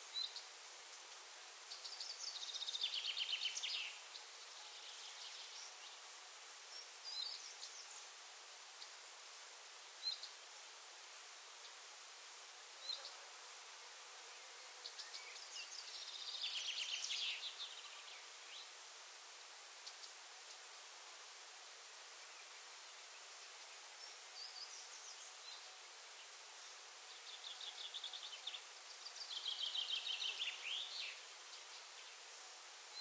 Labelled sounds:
Common Redstart (Phoenicurus phoenicurus)